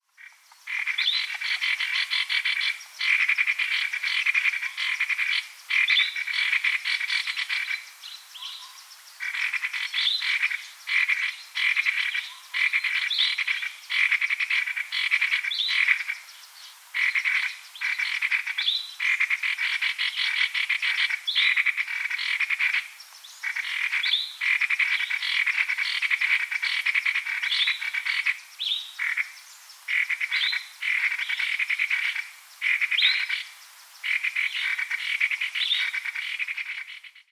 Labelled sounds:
Terrestrial Brownbul (Phyllastrephus terrestris)
- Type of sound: call
- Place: Port Alfred, Eastern Cape, South Africa
- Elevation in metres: 0
- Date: 2016-06-23 09:29